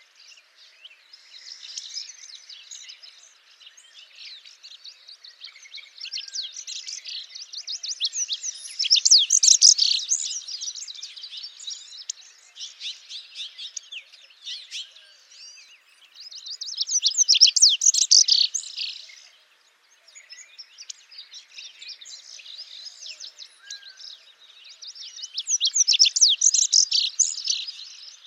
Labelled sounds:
Lazuli Bunting (Passerina amoena)